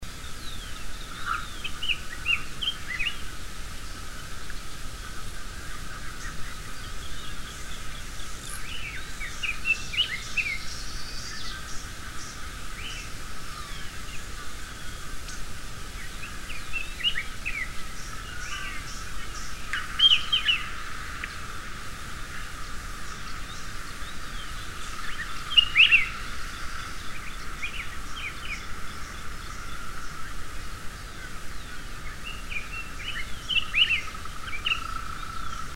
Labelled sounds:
Black-backed Grosbeak (Pheucticus aureoventris)
- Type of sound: song
- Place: Ex Hacienda El Pensil, Tenjo, Cundinamarca, Colombia
- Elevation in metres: 2675
- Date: 2000-04-13 17:36